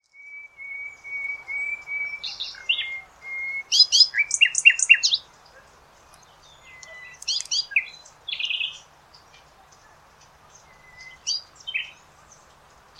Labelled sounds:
Common Nightingale (Luscinia megarhynchos)
- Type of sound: song
- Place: Sítio de Cabanas, São Vicente, Braga, Braga, Portugal
- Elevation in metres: 150
- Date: 2024-04-22 12:19